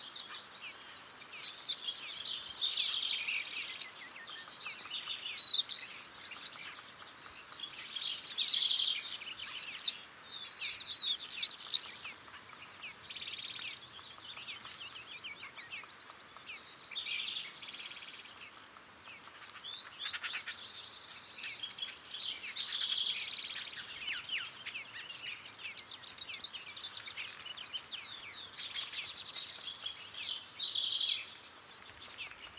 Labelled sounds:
Townsend's Warbler (Setophaga townsendi)